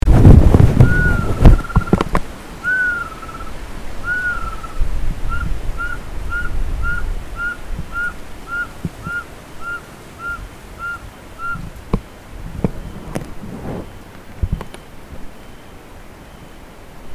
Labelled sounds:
Yungas Pygmy Owl (Glaucidium bolivianum)
- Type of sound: song
- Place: A 2 km al W de El Monolito, límite del PN Calilegua, Jujuy, Argentina
- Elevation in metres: 1800
- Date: 2013-01-29 21:00